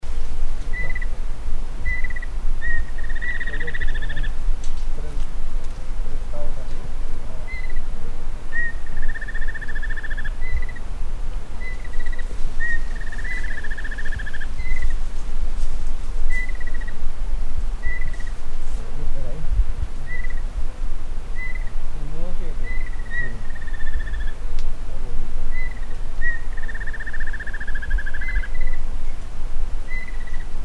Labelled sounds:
Northern White-fringed Antwren (Formicivora intermedia)
- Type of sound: song
- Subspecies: fumosa
- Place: San Isidro (Predio Corponor), vereda El Tabiro, San Cayetano, Norte de Santander, Colombia
- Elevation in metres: 380
- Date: 2009-12-16 16:00
- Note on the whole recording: BSA 730